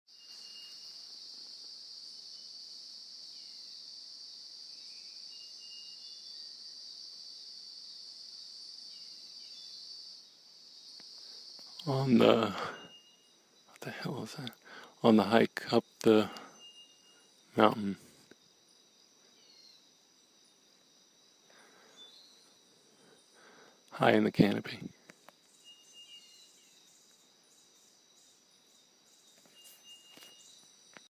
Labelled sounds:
Black-faced Solitaire (Myadestes melanops)
- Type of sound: call, song
- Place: AOL, La Fortuna, San Carlos, Alajuela, Costa Rica
- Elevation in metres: 600
- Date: 2016-03-31 14:00
- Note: Any help with anything known would be greatly appreciated